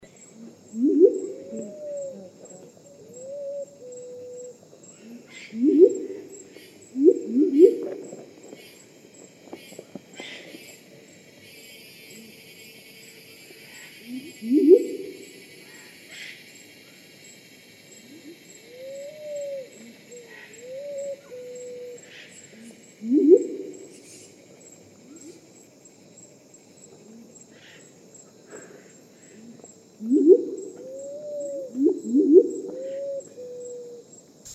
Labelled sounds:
Violaceous Coucal (Centropus violaceus)
- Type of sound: song
- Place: Mt. Garbuna, West New Britain Province, Papua New Guinea
- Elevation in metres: 280
- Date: 2007-07-06 17:20
- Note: There is a pigeon in the back/foreground here for which I have uploaded a separate track also. I do not know with certainty what that bird is ... and am postulating a risky ID on XC409593